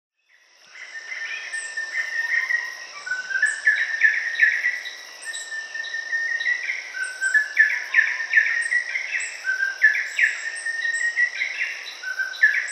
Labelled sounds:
Sri Lanka Spurfowl (Galloperdix bicalcarata)
- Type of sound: song
- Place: Kudawa area, Sri Lanka
- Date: 2016-04-01 6:00